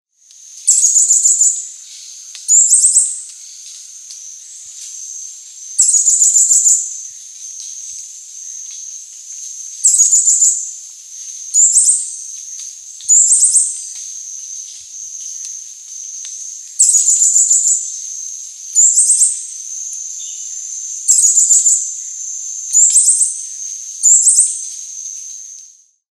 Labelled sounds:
White-chinned Sapphire (Chlorestes cyanus)
- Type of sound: song
- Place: Junglaven area, Amazonas, Venezuela
- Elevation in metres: 120
- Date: 1993-11-01 00:00
- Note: Possibly White-chinned Sapphire. Bird not seen